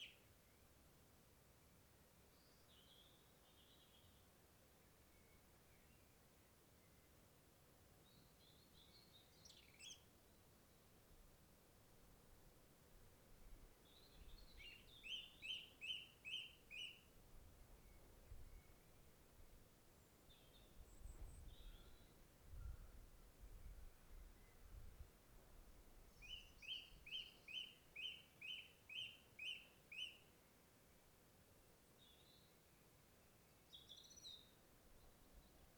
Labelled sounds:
Song Thrush (Turdus philomelos)